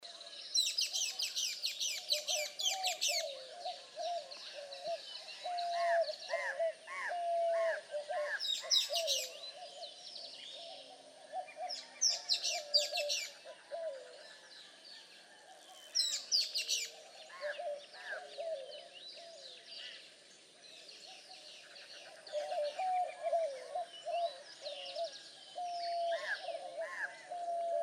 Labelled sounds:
Social Flycatcher (Myiozetetes similis)
- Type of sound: call
- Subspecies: primulus
- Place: Los Hornos, Cajeme, Sonora, Mexico
- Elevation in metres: 40
- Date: 2018-07-18 07:03